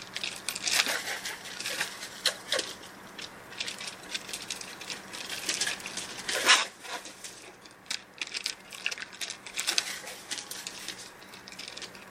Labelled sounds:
Hooded Crow (Corvus cornix)